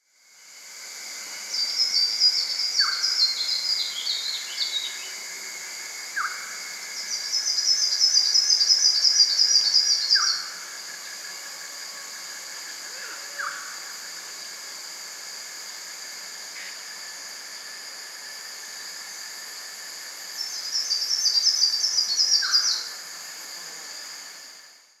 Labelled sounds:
Large-billed Scrubwren (Sericornis magnirostra)
- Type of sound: song
- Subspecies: viridior
- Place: Cow Bay, Douglas Shire, Queensland, Australia
- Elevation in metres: 50
- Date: 2017-01-17 09:00